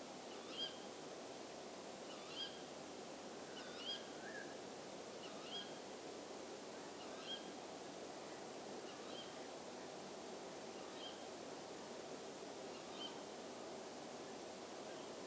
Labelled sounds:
Tawny Owl (Strix aluco)
- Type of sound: call